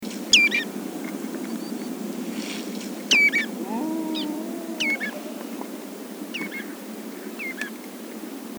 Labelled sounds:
Common Redshank (Tringa totanus)
- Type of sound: flight call
- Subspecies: terrignotae
- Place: Inner Mongolia, Tumuji NNR (area 1), China
- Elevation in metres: 190
- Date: 2012-07-08 09:30
- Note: Seen in the good areas of open grasslands - presumably breeding. I am not completely sure about the subspecies here